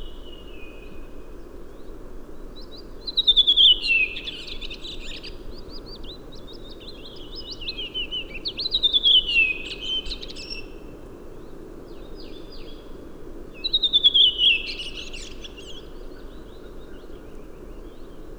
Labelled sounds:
Redwing (Turdus iliacus)